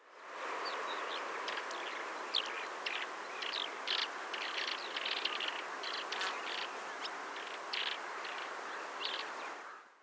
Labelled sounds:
Turkestan Short-toed Lark (Alaudala heinei)
- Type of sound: flight call
- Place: Siyazan, Azerbaijan
- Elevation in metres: -30
- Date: 2017-10-13 14:00